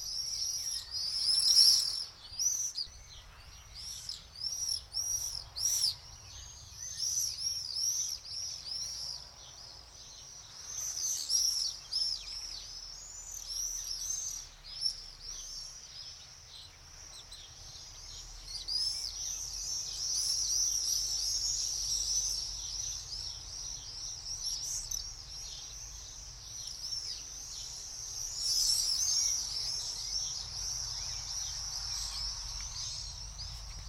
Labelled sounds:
Common Swift (Apus apus)
- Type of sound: flight call